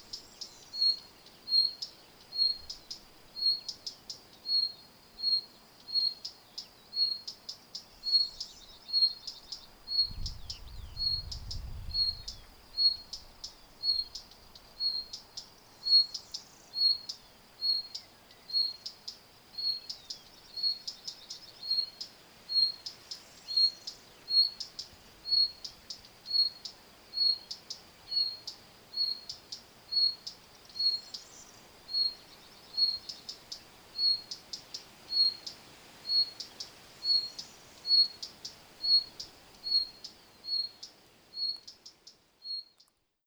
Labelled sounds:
Common Redstart (Phoenicurus phoenicurus)